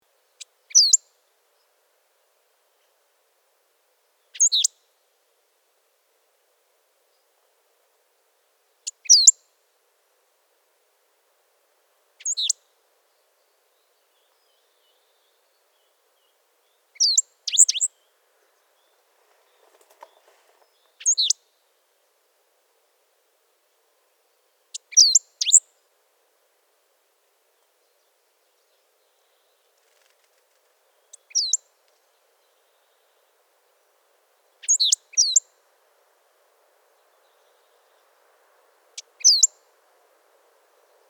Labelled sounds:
Five-striped Sparrow (Amphispizopsis quinquestriata)
- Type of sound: song
- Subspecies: septentrionalis
- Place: California Gulch, Santa Cruz Co., Arizona, United States
- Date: 2009-05-21 17:40